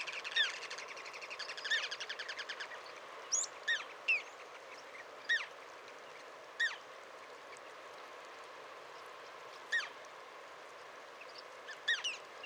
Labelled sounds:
Ruddy Turnstone (Arenaria interpres)